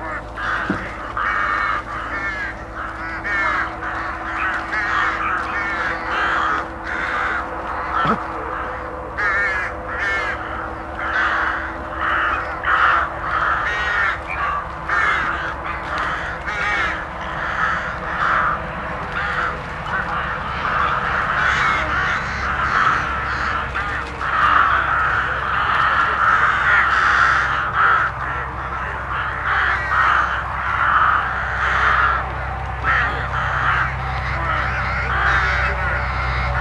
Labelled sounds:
Rook (Corvus frugilegus)
- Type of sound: call